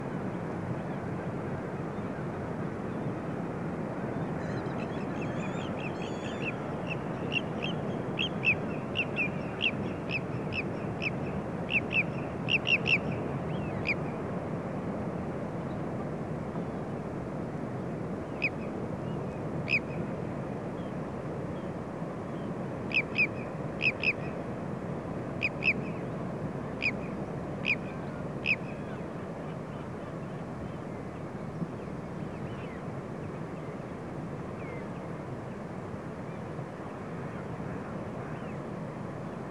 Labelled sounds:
Common Greenshank (Tringa nebularia)
- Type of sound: alarm call
- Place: Ballyvoge, Cork, County Cork, Ireland
- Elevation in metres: 50
- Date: 2022-01-27 08:00